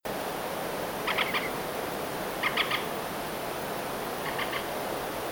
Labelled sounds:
Common Moorhen (Gallinula chloropus)
- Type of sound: nocturnal flight call
- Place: Saint-Rambert-d'Albon, Drôme, Auvergne-Rhône-Alpes, France
- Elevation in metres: 160
- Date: 2020-03-23 04:00